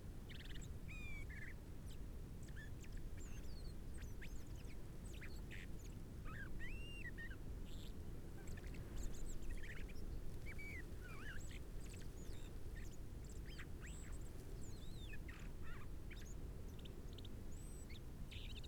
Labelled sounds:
Common Blackbird (Turdus merula)